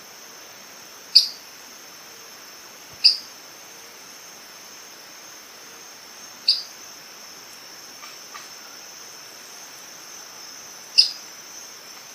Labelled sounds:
Rufous-breasted Leaftosser (Sclerurus scansor)
- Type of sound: call
- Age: adult
- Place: Fazenda Grotão, Planaltina, Brasilia, Distrito Federal, Brazil
- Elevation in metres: 1000
- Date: 2022-04-09 16:43